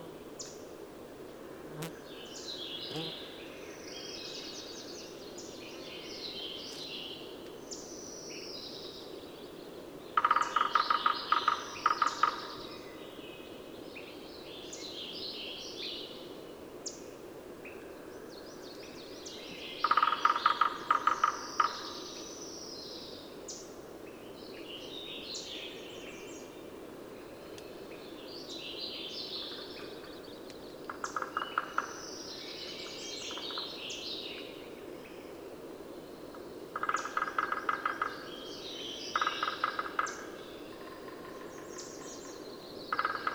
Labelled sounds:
Red-naped Sapsucker (Sphyrapicus nuchalis)
- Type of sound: drumming